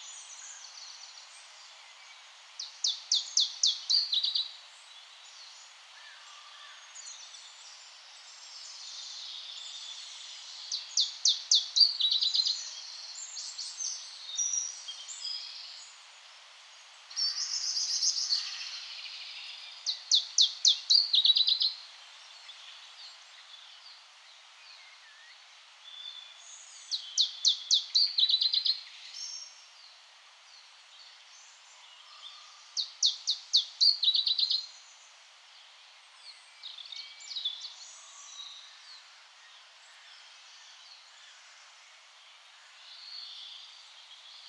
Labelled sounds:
Iberian Chiffchaff (Phylloscopus ibericus)
- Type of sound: song